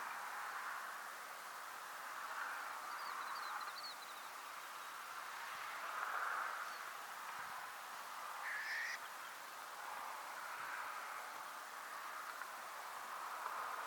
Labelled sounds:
American Barn Owl (Tyto furcata)
- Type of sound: flight call